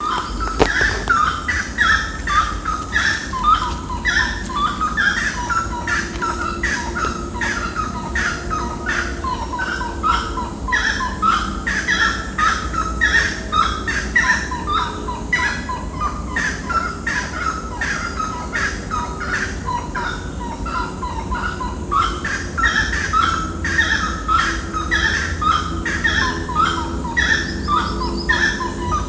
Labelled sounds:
Grey-cowled Wood Rail (Aramides cajaneus)
- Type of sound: song
- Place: RVS Mata do Buraquinho, João Pessoa, Paraíba, Brazil
- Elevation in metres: 20
- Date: 2017-03-18 08:34
- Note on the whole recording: Individuals among aquatic vegetation